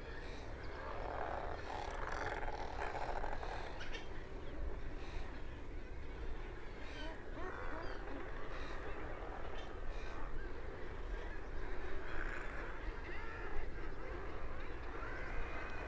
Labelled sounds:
Razorbill (Alca torda)
- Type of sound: call